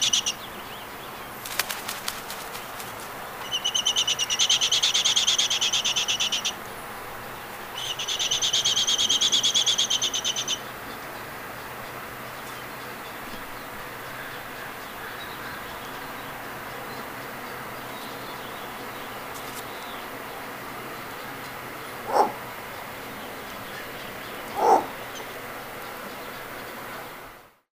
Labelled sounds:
Yellow-crowned Night Heron (Nyctanassa violacea)
- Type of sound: call